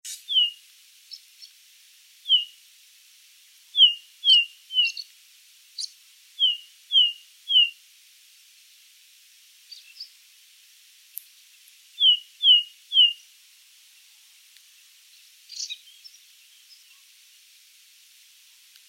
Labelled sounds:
Ring Ouzel (Turdus torquatus)
- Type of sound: song
- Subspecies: torquatus
- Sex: male
- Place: Baddoch Glen, Auchallater, Aberdeenshire, Scotland, United Kingdom
- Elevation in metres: 500
- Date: 2019-04-17 11:30